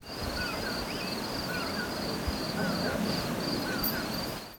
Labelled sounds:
Common Poorwill (Phalaenoptilus nuttallii)
- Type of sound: song
- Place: Lyons, Boulder County, Colorado, United States
- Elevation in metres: 1700
- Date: 2021-05-28 20:57